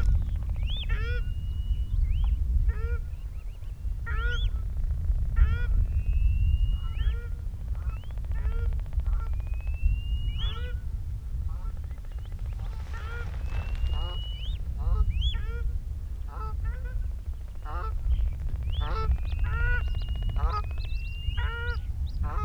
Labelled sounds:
South African Shelduck (Tadorna cana)
- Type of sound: flight call
- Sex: male
- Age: adult
- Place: Sodafontein, De Brug area, Bloemfontein, South Africa
- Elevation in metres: 1300
- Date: 2023-10-07 08:00